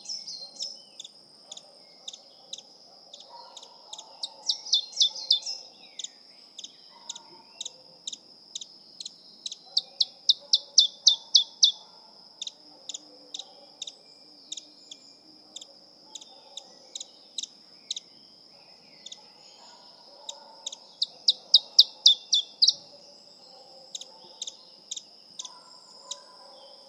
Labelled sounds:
Iberian Chiffchaff (Phylloscopus ibericus)